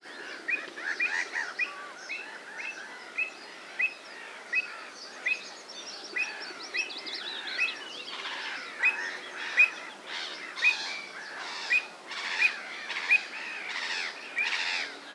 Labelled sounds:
Pied Avocet (Recurvirostra avosetta)
- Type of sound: call
- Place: Vorpommern-Greifswald (near Bugewitz), Mecklenburg-Vorpommern, Germany
- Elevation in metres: 0
- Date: 2022-06-09 20:00